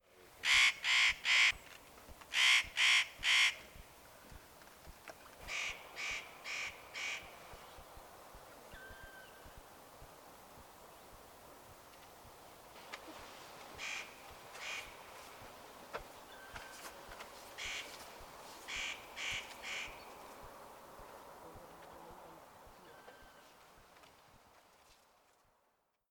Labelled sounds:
Spotted Nutcracker (Nucifraga caryocatactes)
- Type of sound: call
- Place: Fiskars, Raasepori, Uusimaa, Finland
- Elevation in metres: 40
- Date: 2017-01-21 09:52
- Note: Zoom H1 + Røde NTG-2